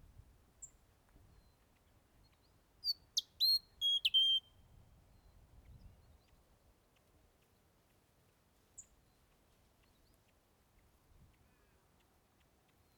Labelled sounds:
Western Bristlebird (Dasyornis longirostris)
- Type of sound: song